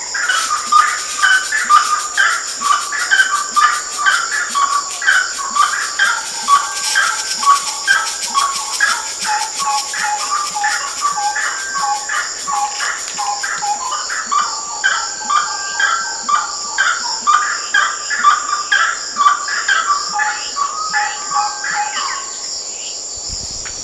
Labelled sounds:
Grey-cowled Wood Rail (Aramides cajaneus)